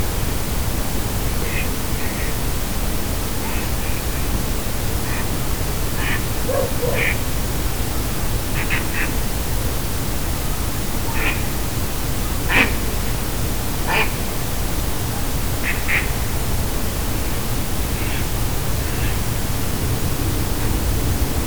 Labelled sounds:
Mallard (Anas platyrhynchos)
- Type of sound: nocturnal flight call
- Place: Cuenca Alta del Manzanares (near Soto del Real), Madrid, Comunidad de Madrid, Spain
- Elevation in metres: 950
- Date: 2002-04-11 01:30